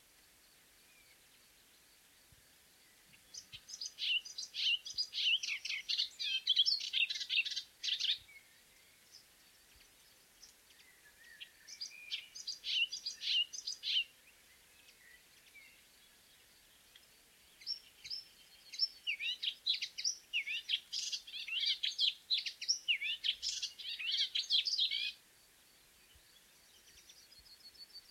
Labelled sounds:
Melodious Warbler (Hippolais polyglotta)
- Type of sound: song